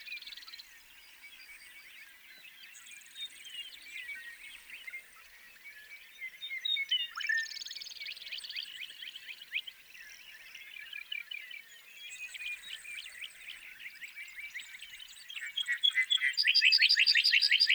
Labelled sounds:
Lark Bunting (Calamospiza melanocorys)